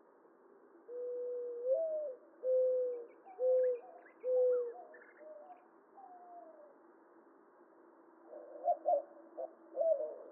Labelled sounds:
Mourning Dove (Zenaida macroura)